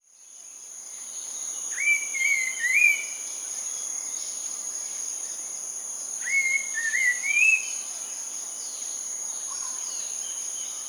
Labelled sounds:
Abbott's Babbler (Malacocincla abbotti)
- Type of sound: alarm call, song
- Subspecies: olivacea
- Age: adult, juvenile
- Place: Johor Bahru District (near Johor Bahru), Johor, Malaysia
- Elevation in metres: 0
- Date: 2023-08-06 08:00